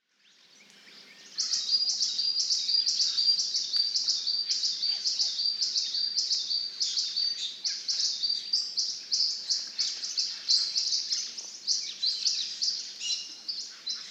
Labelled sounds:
Eastern Spinebill (Acanthorhynchus tenuirostris)
- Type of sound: call, song
- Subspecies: tenuirostris
- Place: Burralow Creek Campground, Blue Mountains, Australia
- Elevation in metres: 320
- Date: 2017-10-15 16:00